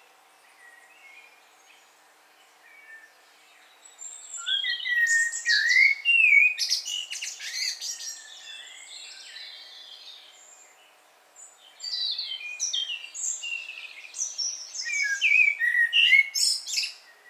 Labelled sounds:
Common Blackbird (Turdus merula)
- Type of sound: song